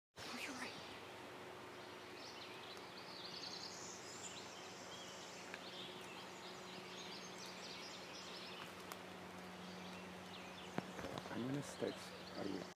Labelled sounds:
Cerulean Warbler (Setophaga cerulea)
- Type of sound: song
- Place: New York (near Tomkins Cove), Rockland County, New York, United States
- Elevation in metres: 160
- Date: 2015-05-16 11:00